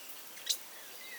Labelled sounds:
Savi's Warbler (Locustella luscinioides)
- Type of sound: call, flight call, "pik" call
- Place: Gif-sur-Yvette, Essonne, Île-de-France, France
- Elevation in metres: 70
- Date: 2020-05-27 21:30